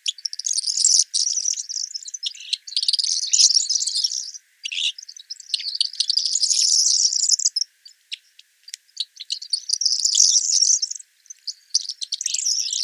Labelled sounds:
Corn Bunting (Emberiza calandra)
- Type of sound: song